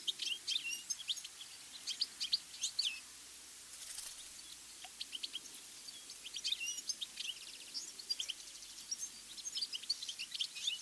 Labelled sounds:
European Goldfinch (Carduelis carduelis)